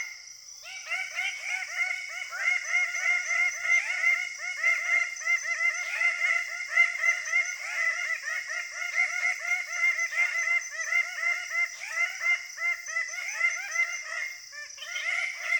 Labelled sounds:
Red Bird-of-paradise (Paradisaea rubra)
- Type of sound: song